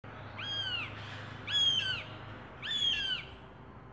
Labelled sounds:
Northern Goshawk (Accipiter gentilis)
- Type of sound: begging call
- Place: Hauptfriedhof (near Frankfurt am Main), Darmstadt, Hessen, Germany
- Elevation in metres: 130
- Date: 2017-07-05 07:00
- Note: Recently fledged young